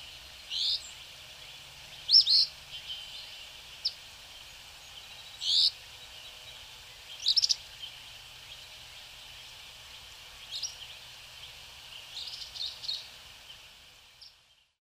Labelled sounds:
Eastern Phoebe (Sayornis phoebe)
- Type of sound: call